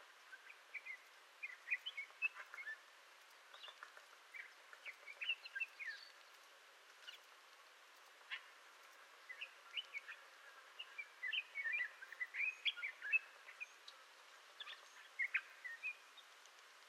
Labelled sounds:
Scott's Oriole (Icterus parisorum)
- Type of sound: subsong